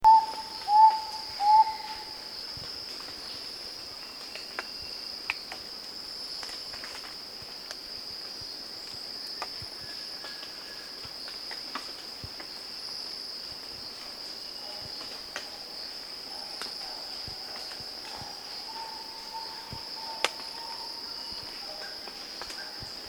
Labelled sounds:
Alta Floresta Antpitta (Hylopezus whittakeri)
- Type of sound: song
- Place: Cristalino Jungle Lodge, MT, Brazil
- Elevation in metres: 260
- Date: 2013-09-07 15:30